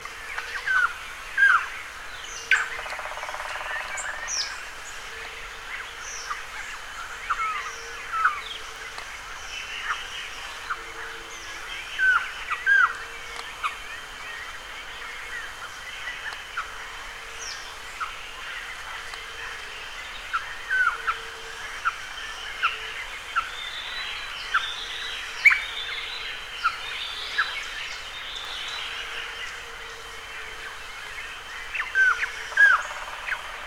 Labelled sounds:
Collared Trogon (Trogon collaris)
- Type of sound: song
- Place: Pluma Hidalgo, Oaxaca, Mexico
- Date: 2001-03-14 06:30
- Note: ID certainty 100%. (Archiv. tape 122 side A track 37 seq. A)